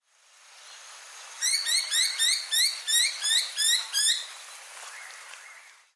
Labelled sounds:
Noisy Miner (Manorina melanocephala)
- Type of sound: call
- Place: Bundeena, New South Wales, Australia
- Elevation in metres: 60
- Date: 2013-07-03 16:40
- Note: Urban environment; bird calling from a garden or wooded lane. Recording modified slightly: high-pass filtering, noise removal